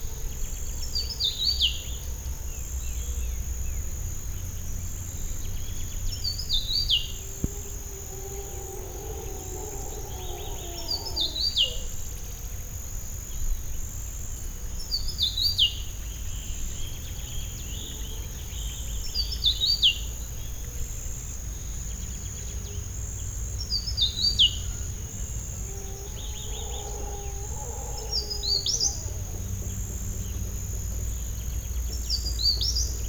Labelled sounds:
Isthmian Wren (Cantorchilus elutus)
- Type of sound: song